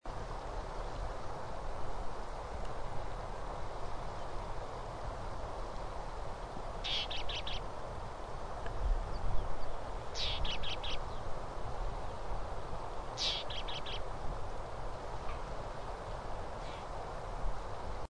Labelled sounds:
Atlas Wheatear (Oenanthe seebohmi)
- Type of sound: call
- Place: Oukaimeden, Morocco
- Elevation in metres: 2600
- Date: 2016-04-24 19:30